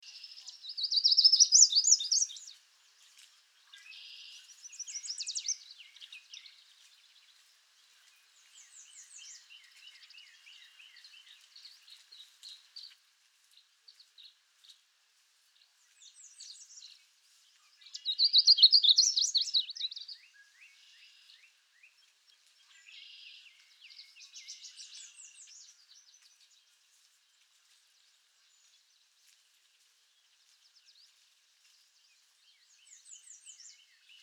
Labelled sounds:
Chestnut-sided Warbler (Setophaga pensylvanica)
- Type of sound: song
- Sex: male
- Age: adult
- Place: Tawas Point State Park (near East Tawas), Iosco County, Michigan, United States
- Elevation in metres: 180
- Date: 2023-05-18 12:12
- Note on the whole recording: male singing from 5-9 m up while foraging, migrant, last few songs very quiet